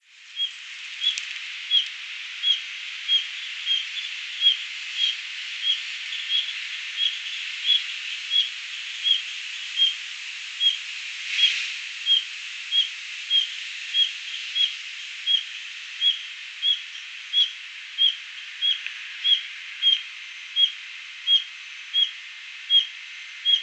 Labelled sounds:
Yellow-rumped Flycatcher (Ficedula zanthopygia)
- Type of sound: call
- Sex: male
- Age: adult
- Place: Singapore
- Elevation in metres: 0
- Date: 2020-11-15 08:00